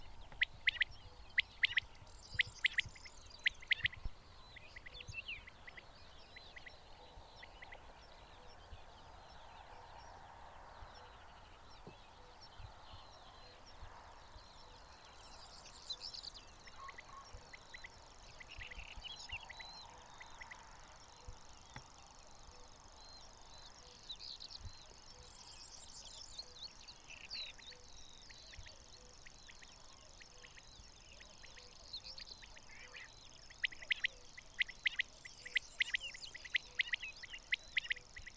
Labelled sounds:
Common Quail (Coturnix coturnix)
- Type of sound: song
- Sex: male
- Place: Gmina Kłomnice (near Zdrowa), częstochowski, Silesian Voivodeship, Poland
- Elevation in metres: 220
- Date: 2019-06-01 06:00